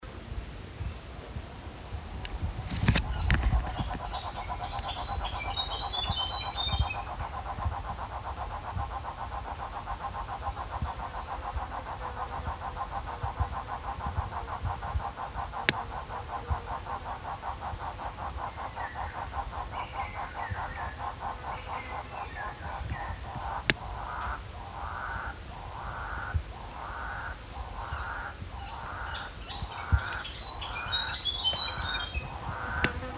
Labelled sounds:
Forbes's Forest Rail (Rallicula forbesi)
- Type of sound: song
- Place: 7 corners, near Tari Gap, Southern Highlands, Papua New Guinea
- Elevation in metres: 2680
- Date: 2006-12-25 08:00
- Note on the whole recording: After playback. same bird as previous recording. Seen well and identified to R. rubra. However, Iain Woxvold and David Bishop inform me that it is R. forbesi. Tape ref. B 178-208, 217-224